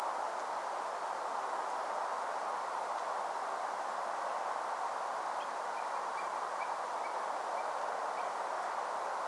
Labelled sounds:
Little Grebe (Tachybaptus ruficollis)
- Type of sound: nocturnal flight call, anthropogenic
- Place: Earlswood Lakes (near Earlswood), Warwickshire, England, United Kingdom
- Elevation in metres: 140
- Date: 2022-03-21 23:00